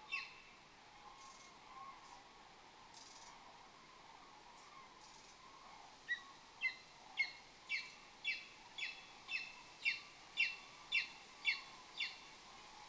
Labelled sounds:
Greater Spotted Eagle (Clanga clanga)